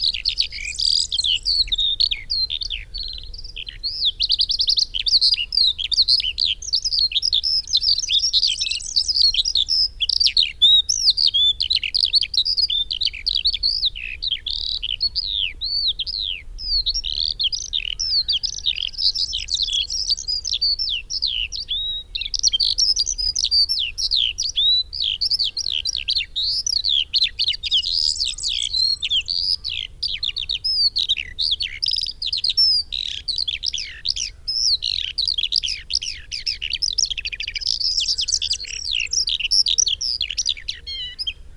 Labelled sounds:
Eurasian Skylark (Alauda arvensis)
- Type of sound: song
- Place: Ryedale District (near Helperthorpe), North Yorkshire, England, United Kingdom
- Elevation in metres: 80
- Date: 2011-06-03 06:20